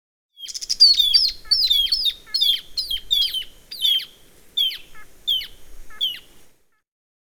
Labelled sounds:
Orange-eyed Thornbird (Phacellodomus erythrophthalmus)
- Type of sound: song
- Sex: female, male
- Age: adult
- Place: Boa Nova, State of Bahia, Brazil
- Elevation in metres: 800
- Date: 2022-10-29 13:40